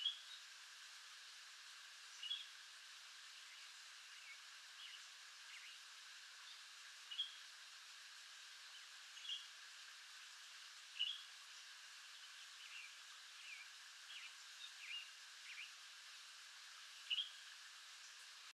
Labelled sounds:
Western Tanager (Piranga ludoviciana)
- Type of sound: song